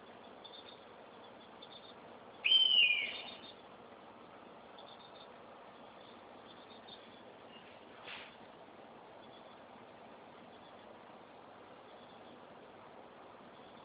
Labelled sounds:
Grey-lined Hawk (Buteo nitidus)
- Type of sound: call